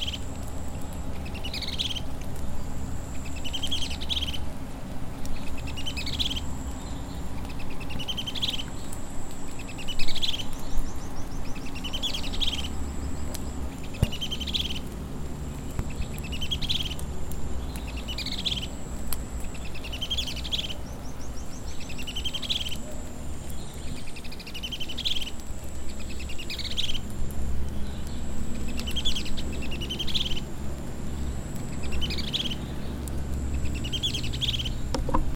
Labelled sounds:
Mouse-colored Tyrannulet (Phaeomyias murina)
- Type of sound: song